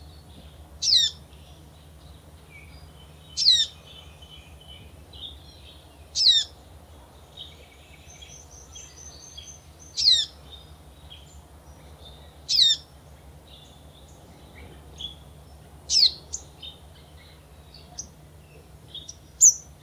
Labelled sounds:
Copper-throated Sunbird (Leptocoma calcostetha)
- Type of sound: call, song
- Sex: male
- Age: adult
- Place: Peninsular Malaysia (near Bagan Datoh), Negeri Perak, Malaysia
- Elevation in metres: 10
- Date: 2020-08-20 09:00
- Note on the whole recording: The song and calls of the Copper-throated Sunbirds are not well described. Wells (2007) says“A disyllable somewhat like the Brown-throated Sunbird, but no more detail available,and songs undescribed”. Cheke & Mann (2001) state “A deep trill, more melodious and less descending than the Yellow-bellied Prinia…”. I made 9 calland song recordings of a number of birds over a 4+ hour period. Thecalls/songs made by males include: 1. A single, sharp, high frequency (20-21 kHz), brief (0.1-0.15 seconds) call, This callis almost not perceptible to me due to age related high tone hearing loss; hence may be missed by bird watchers. This is the commonest call made by adult males andalso used territorially and in flight. It is used repeatedly 1-4 seconds apart for some time. 2. The less common call heard was the one referred to as a ‘disyllabic call’ in literature. To my ears this is a single note call, lasting 0.3 seconds and issort of a ‘pleading’ call (16-17 kHz). It does resemble the call used by the Brown-throated Sunbird. It was made 2-4 seconds apart, at rest, with a female in attendance. 3. The third call is what I would consider the bird’s song. It was made not infrequently both at rest as well as when moving about. The song lasts 1.5-2 seconds and is a high frequency (20-21 kHz), has 9-14 notes sung rapidly. I presume this is the one referred to as a ‘trill’